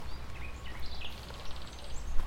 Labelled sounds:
Common Nightingale (Luscinia megarhynchos)
- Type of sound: song
- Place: Baix Camp (near Cambrils), Tarragona, Catalunya, Spain
- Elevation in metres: 0
- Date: 2020-06-13 09:00